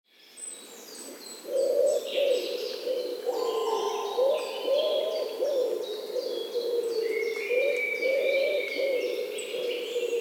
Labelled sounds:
Common Wood Pigeon (Columba palumbus)
- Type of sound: song
- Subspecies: palumbus
- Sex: male
- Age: adult
- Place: Gmina Kampinos (near Kampinos), warszawski zachodni, mazowieckie, Poland
- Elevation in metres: 90
- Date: 2021-07-19 19:00